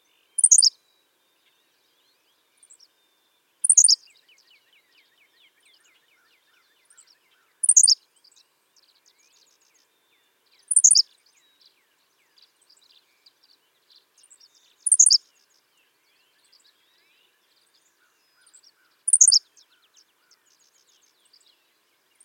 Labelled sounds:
Henslow's Sparrow (Centronyx henslowii)
- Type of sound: song